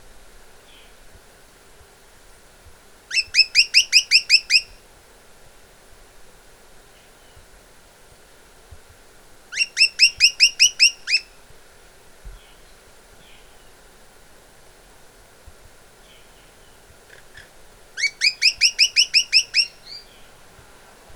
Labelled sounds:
Black-throated Tody-Tyrant (Hemitriccus granadensis)
- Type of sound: song